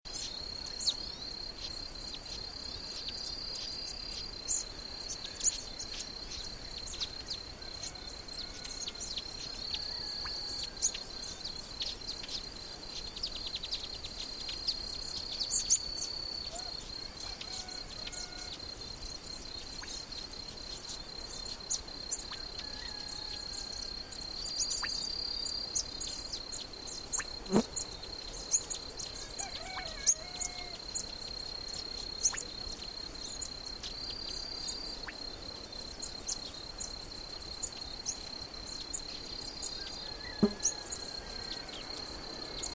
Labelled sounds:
Southern Red Bishop (Euplectes orix)
- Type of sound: song
- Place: Caia, Sofala, Mozambique
- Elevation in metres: 30
- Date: 2012-04-25
- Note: Flock of about 30 birds, several of which were males in red plumage